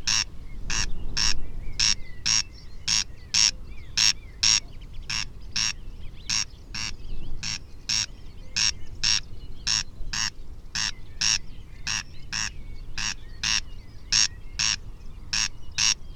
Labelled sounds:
Corn Crake (Crex crex)
- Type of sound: song